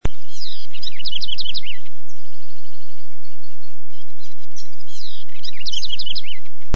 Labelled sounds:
House Wren (Troglodytes aedon)
- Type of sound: song
- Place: Henri Pittier Nat. Park, Venezuela
- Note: Southern House Wren